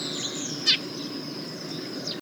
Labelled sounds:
Eurasian Tree Sparrow (Passer montanus)
- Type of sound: flight call
- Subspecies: montanus
- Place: Leipzig, Sachsen, Germany